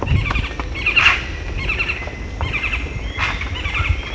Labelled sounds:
Yellow-tufted Woodpecker (Melanerpes cruentatus)
- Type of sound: call
- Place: Cocha Cashu Biological Station, Manu National Park, Peru
- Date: 2001-08-25
- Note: series five bursts of call/song. Habitat: Evergreen lowland forest, Flood plain forest. Ref: CC4A280